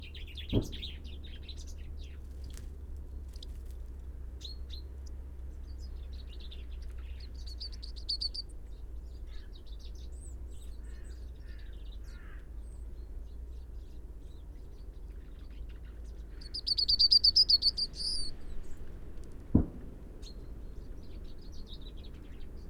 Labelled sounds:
Yellowhammer (Emberiza citrinella)
- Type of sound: song
- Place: Ryedale District (near Helperthorpe), North Yorkshire, England, United Kingdom
- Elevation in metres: 80
- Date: 2018-02-08 07:58